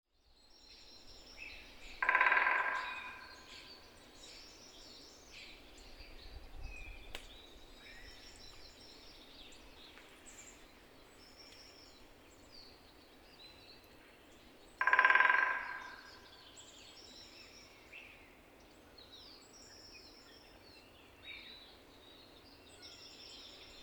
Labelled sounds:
Great Spotted Woodpecker (Dendrocopos major)
- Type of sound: drumming
- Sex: male
- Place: Gmina Iłowo-Osada (near Iłowo-Osada), Działdowo County, Warmian-Masurian Voivodeship, Poland
- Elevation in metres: 140
- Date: 2014-03-23 09:00